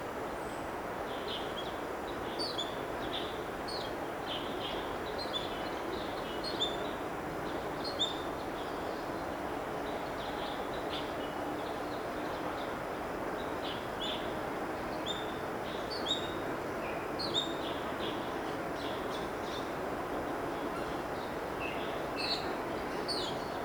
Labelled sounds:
Crested Goshawk (Accipiter trivirgatus)
- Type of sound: call, song
- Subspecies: formosae
- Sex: female
- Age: adult
- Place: Taiwan, Nantou County, Taiwan Province
- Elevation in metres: 260
- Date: 2021-03-04 08:47